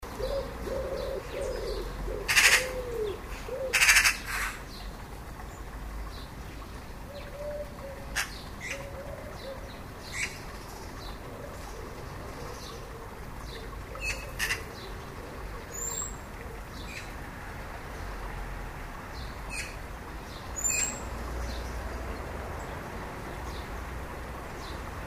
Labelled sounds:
Eurasian Magpie (Pica pica)
- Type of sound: call
- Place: Lampertheim, Hessen, Germany
- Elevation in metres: 90
- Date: 2010-07-22 11:15